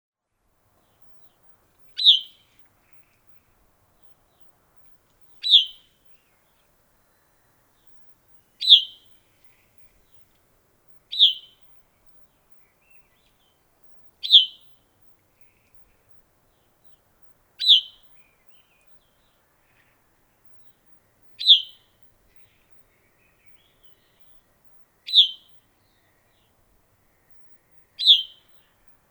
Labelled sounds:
Bicknell's Thrush (Catharus bicknelli)
- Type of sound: call
- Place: Cannon Mountain, Grafton Co., New Hampshire, United States
- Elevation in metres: 948
- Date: 2010-06-25 18:30
- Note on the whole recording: 10m away perched up in a fir